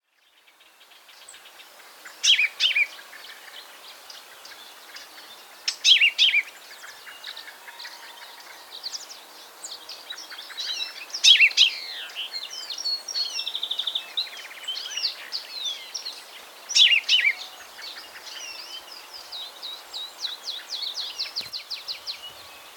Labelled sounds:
Common Chaffinch (Fringilla coelebs)
- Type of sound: call
- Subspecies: canariensis
- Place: Teno (near Los Silos), Santa Cruz de Tenerife, Canarias, Spain
- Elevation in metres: 550
- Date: 2017-04-09 08:09